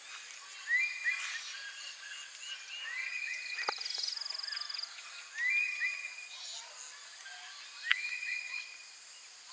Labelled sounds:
Changeable Hawk-Eagle (Nisaetus cirrhatus)
- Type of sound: song
- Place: Manipal, Udupi, Karnataka, India
- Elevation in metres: 100
- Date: 2016-08-04 08:00